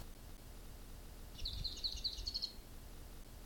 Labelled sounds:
Lesser Whitethroat (Curruca curruca)
- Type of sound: aberrant, song
- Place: Lappeenranta, Lappeenranta, South Karelia, Finland
- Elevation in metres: 15
- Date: 2020-05-20 9:50
- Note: Odd, very short call type. The bird sang just this line repeating it about in every 10 seconds